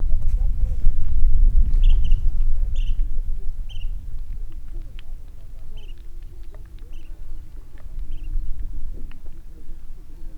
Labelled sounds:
Greater Sand Plover (Charadrius leschenaultii)
- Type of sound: call
- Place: Antsiranana Urban, Antsiranana Province, Madagascar
- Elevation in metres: 0
- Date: 2021-02-26 10:30